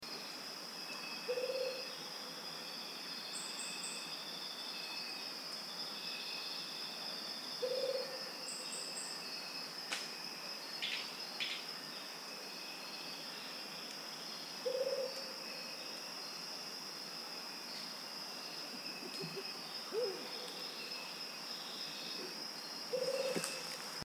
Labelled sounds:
Rufous-capped Motmot (Baryphthengus ruficapillus)
- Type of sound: song
- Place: Reserva Biológica do Tinguá, Nova Iguaçu, RJ, Brazil
- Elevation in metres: 750
- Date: 2021-07-27 18:30